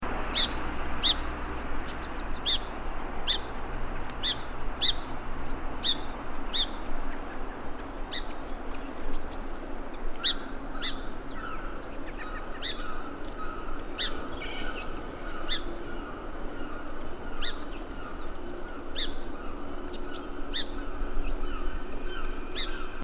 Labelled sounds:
Song Sparrow (Melospiza melodia)
- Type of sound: call
- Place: Pedder Bay, Metchosin, Vancouver Island, BC, Canada
- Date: 2012-10-10 08:01